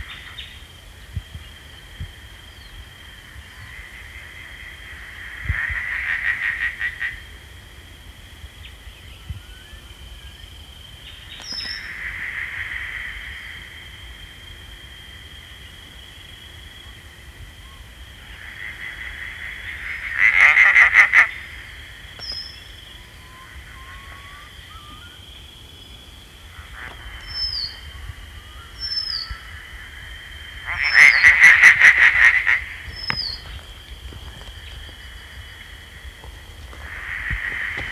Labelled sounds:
Band-winged Nightjar (Systellura longirostris)
- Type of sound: song